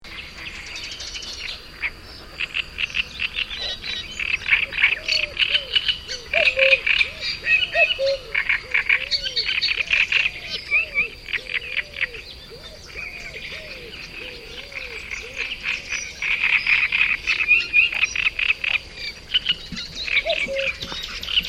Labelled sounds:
Common Cuckoo (Cuculus canorus)
- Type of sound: call
- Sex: female, male
- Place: Bugyi, Gyáli, Pest County, Hungary
- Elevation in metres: 90
- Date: 2016-05-05 08:54